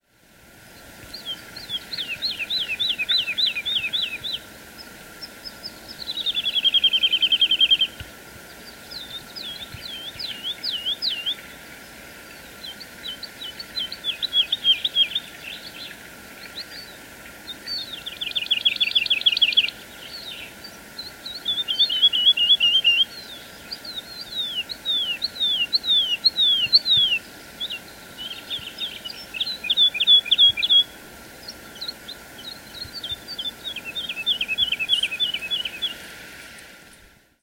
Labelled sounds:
Woodlark (Lullula arborea)
- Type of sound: song
- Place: Promenaden Ljungheden (near Mölndal), Mölndal Municipality, Västra Götaland County, Sweden
- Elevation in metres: 100
- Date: 2022-03-21 08:37